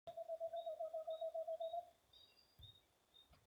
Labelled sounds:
Moustached Antpitta (Grallaria alleni)
- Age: juvenile
- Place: Pereira, Risaralda camino a cascada los frailes, Colombia
- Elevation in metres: 2000
- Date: 2018-03-18 11:00